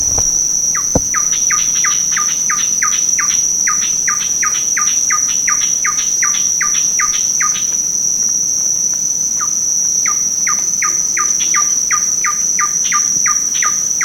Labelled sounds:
Grey-cheeked Tit-Babbler (Mixornis flavicollis)
- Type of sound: song
- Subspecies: prillwitzi
- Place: Kangayan, Sumenep Regency, East Java, Indonesia
- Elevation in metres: 40
- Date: 2010-12-19 05:34
- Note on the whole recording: see remarks under XC284398